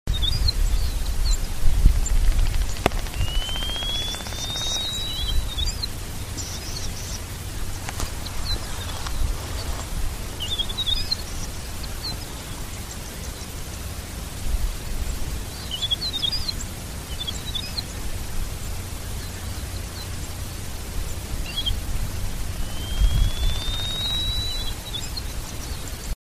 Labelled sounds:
Cape Clapper Lark (Mirafra apiata)
- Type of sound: song
- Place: Zebra between George and Oudshoorn, South Africa
- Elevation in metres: 503
- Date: 2011-11-23